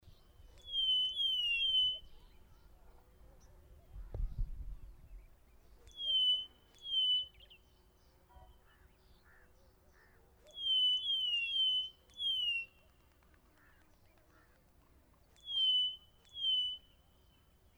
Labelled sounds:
Rosy-patched Bushshrike (Telophorus cruentus)
- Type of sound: duet, song
- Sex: female, male
- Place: Douda, Djibouti
- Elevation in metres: 10
- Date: 2015-12-13 07:00